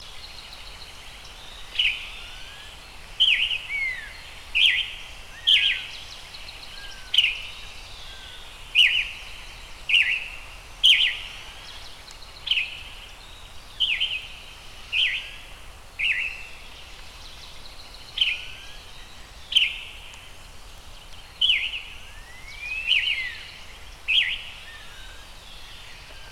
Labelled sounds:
Flame-colored Tanager (Piranga bidentata)